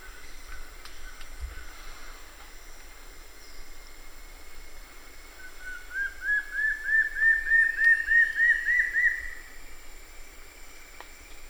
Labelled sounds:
Undulated Antshrike (Frederickena unduliger)
- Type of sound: song